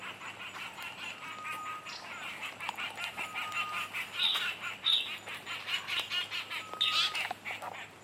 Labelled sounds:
Broad-billed Roller (Eurystomus glaucurus)
- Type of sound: call
- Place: Chobe, North-West District, Botswana
- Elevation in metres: 1000
- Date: 2016-12-10 16:30
- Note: Bird seen calling from a power line in mixed woodland